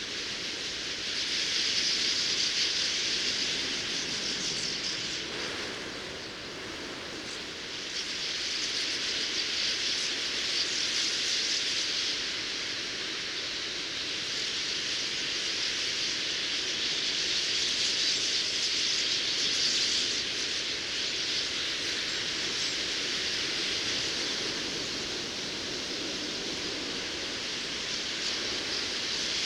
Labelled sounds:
Brambling (Fringilla montifringilla)
- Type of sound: call